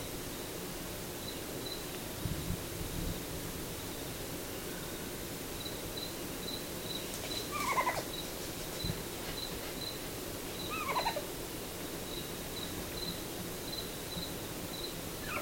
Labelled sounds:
Western Screech Owl (Megascops kennicottii)